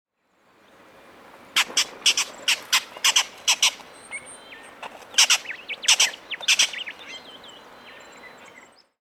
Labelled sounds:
White-browed Babbler (Pomatostomus superciliosus)
- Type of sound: call
- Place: Nombinnie Nature Reserve, New South Wales, Australia
- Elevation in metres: 160
- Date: 2021-10-08 08:00